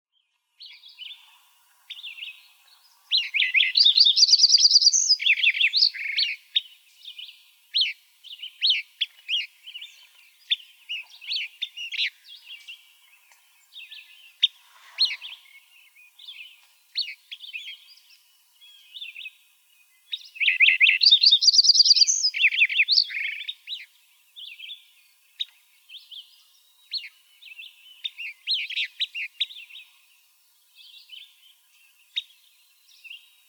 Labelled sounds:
Lincoln's Sparrow (Melospiza lincolnii)
- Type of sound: song
- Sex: male
- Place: Sainte-Perpétue, L'Islet, Québec, Canada
- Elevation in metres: 360
- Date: 2014-07-19 05:56
- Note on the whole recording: Habitat: shrubland, mature mixed forest